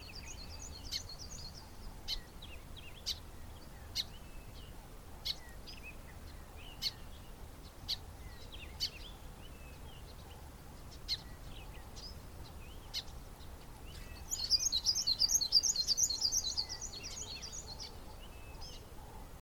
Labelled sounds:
Greater Double-collared Sunbird (Cinnyris afer)
- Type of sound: song